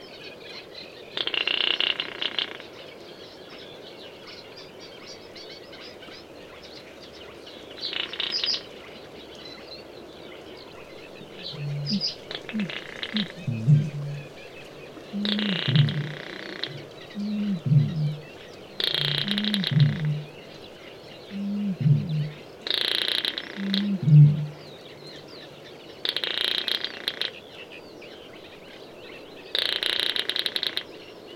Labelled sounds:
Baillon's Crake (Zapornia pusilla)
- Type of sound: song